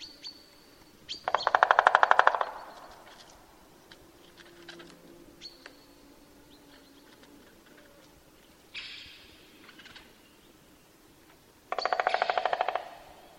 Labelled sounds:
Eurasian Three-toed Woodpecker (Picoides tridactylus)